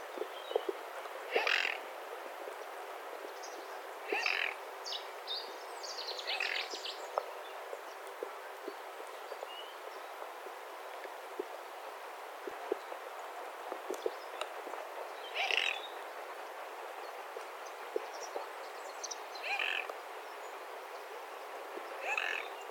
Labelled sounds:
Mute Swan (Cygnus olor)
- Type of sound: call
- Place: Bésingrand, Pyrénées-Atlantiques, Aquitaine, France
- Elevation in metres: 110
- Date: 2023-03-08 10:30